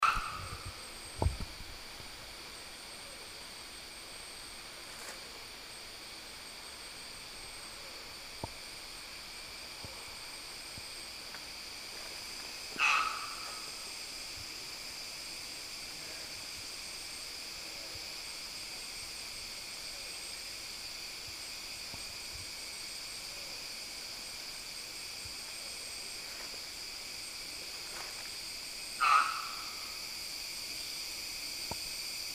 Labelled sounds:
Trumpet Manucode (Phonygammus keraudrenii)
- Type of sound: call
- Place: Ekame Lodge, Elevala River, not far from Kiunga, Western Province, Papua New Guinea
- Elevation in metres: 150
- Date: 2009-08-15 09:00